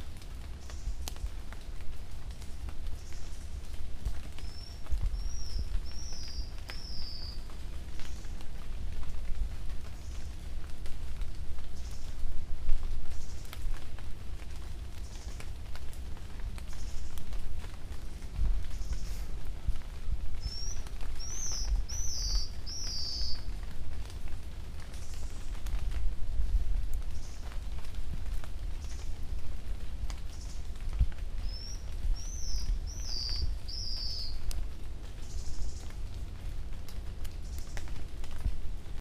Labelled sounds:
Scaled Antbird (Drymophila squamata)
- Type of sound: song